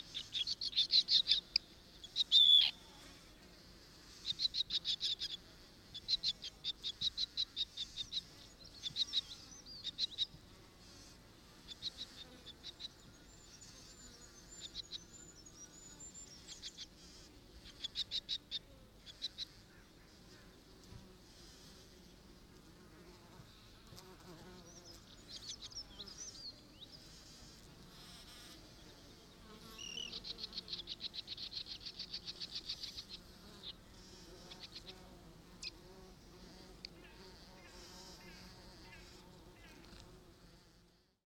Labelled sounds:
Arctic Tern (Sterna paradisaea)